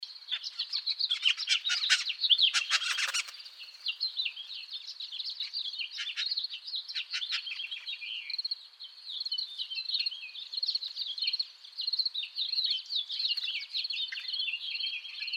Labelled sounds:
Bullock's Oriole (Icterus bullockii)
- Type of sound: call, flight call, song, excited flight call
- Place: Portal, Arizona, United States
- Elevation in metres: 1400
- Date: 2014-07-12 04:51